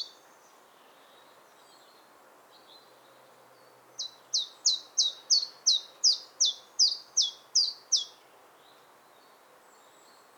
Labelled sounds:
Common Chiffchaff (Phylloscopus collybita)
- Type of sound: song